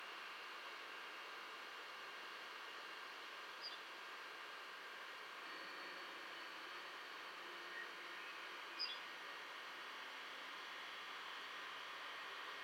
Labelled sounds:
Ortolan Bunting (Emberiza hortulana)
- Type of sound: nocturnal flight call
- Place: Plaça Vila VNG - Catalunya, Spain
- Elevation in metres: 20
- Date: 2021-04-23 05:09